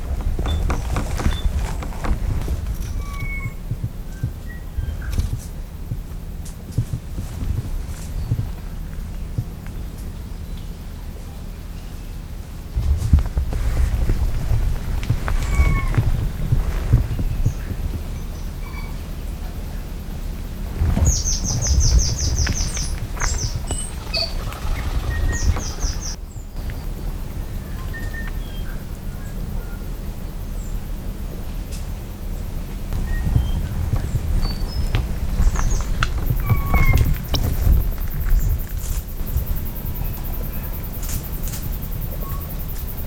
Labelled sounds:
North Island Kokako (Callaeas wilsoni)